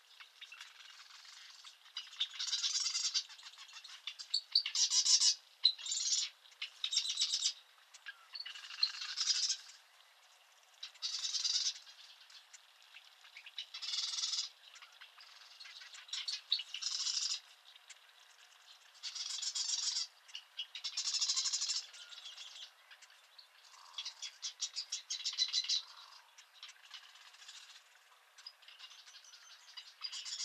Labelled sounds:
Marsh Wren (Cistothorus palustris)
- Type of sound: song